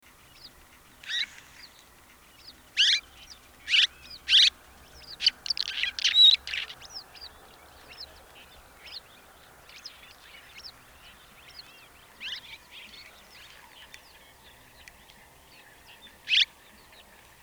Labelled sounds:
Red-rumped Swallow (Cecropis daurica)
- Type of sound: call, song
- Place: Awash National Park, Ethiopia
- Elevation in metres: 1000
- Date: 2014-12-25 06:30
- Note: calls and song from one of a small group of birds flying overhead, on tall, open grasslands